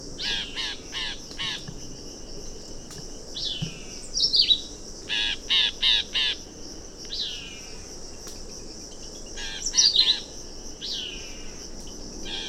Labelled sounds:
Rose-throated Tanager (Piranga roseogularis)
- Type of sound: song
- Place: Chemuyil predio el venado Tulum, Quintana Roo, Mexico
- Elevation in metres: 10
- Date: 2018-06-28 07:00